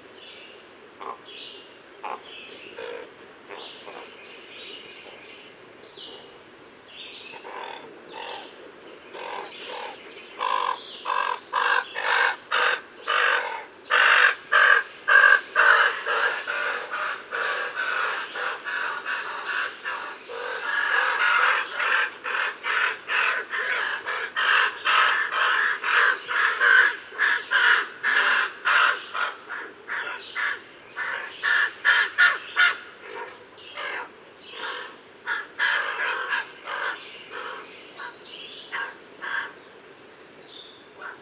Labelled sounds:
Northern Raven (Corvus corax)